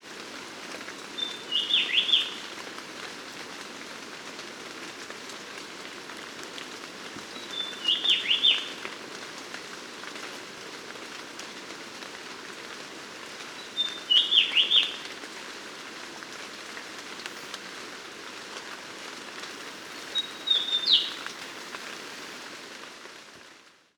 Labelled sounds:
Grey-bellied Tesia (Tesia cyaniventer)
- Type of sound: song
- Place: Mount Lang Bian, Vietnam
- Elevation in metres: 1800
- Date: 2013-01-07 08:11